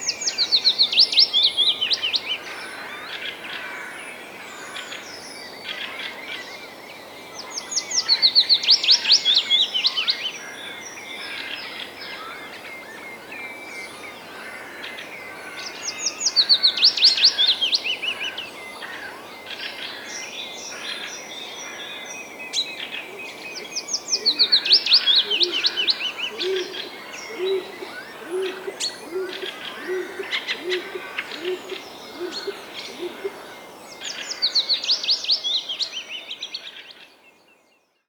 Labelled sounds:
Stock Dove (Columba oenas)
- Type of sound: song